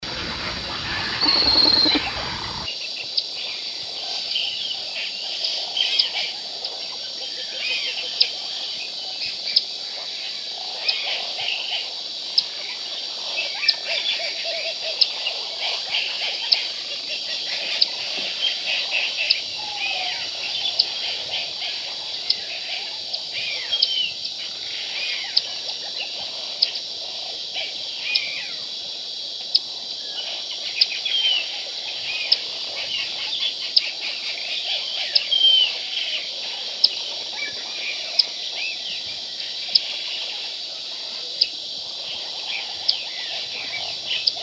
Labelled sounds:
Ladder-tailed Nightjar (Hydropsalis climacocerca)
- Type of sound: call, mechanical sound
- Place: Rio Cuchichá, Parque Estadual Chandless, Manoel Urbano, Acre, Brazil
- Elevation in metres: 190
- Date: 2008-02-22 18:25